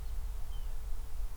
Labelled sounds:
Little Ringed Plover (Charadrius dubius)
- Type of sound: nocturnal flight call
- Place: Kristinelund, Mörbylånga Municipality, Kalmar län, Sweden
- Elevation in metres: 20
- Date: 2022-05-17 02:11